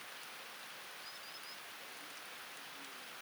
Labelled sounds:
Common Sandpiper (Actitis hypoleucos)
- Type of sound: nocturnal flight call
- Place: Châlons-en-Champagne, Marne, Grand Est, France
- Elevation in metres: 80
- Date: 2020-04-25 01:00